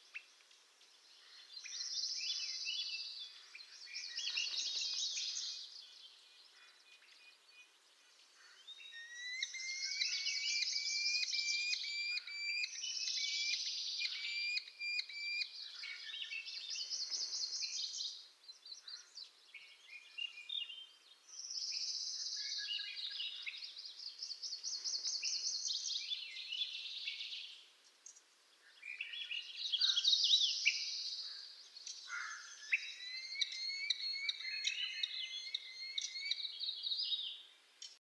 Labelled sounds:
Merlin (Falco columbarius)
- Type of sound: call